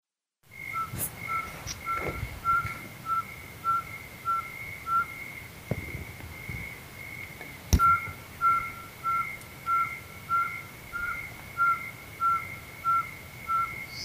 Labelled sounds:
Yungas Pygmy Owl (Glaucidium bolivianum)
- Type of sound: song
- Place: San Francisco, Valle Grande, Jujuy., Argentina
- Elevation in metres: 1500
- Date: 2023-08-31 23:00